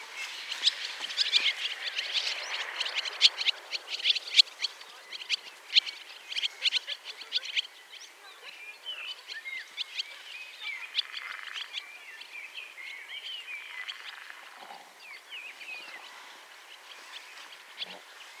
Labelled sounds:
Barn Swallow (Hirundo rustica)
- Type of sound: flight call
- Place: Ersa, Haute-Corse, Corsica, France
- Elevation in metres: 0
- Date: 2019-04-15 07:00